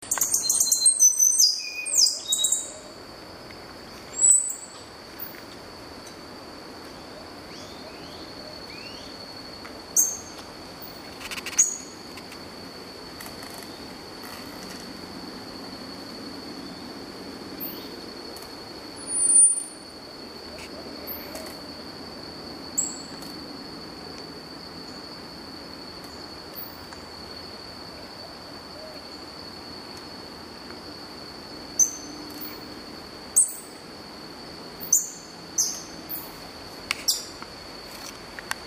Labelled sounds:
White-striped Warbler (Myiothlypis leucophrys)
- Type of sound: call, song
- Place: Reserva Biologica da Contagem, Brazil
- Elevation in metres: 2100